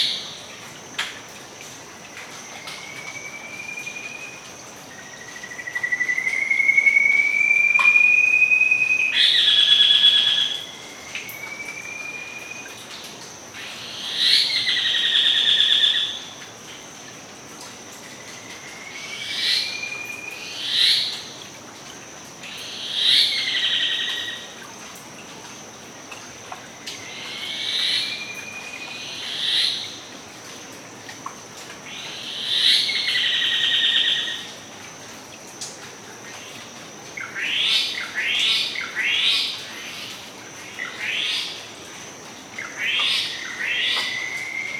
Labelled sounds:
Shining Flycatcher (Myiagra alecto)
- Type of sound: song